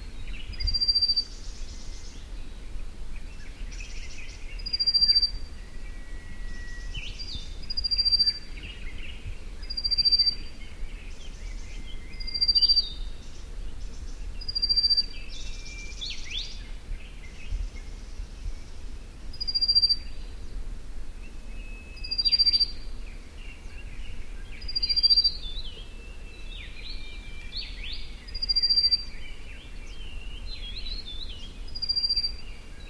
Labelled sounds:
Rufous-faced Warbler (Abroscopus albogularis)
- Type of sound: song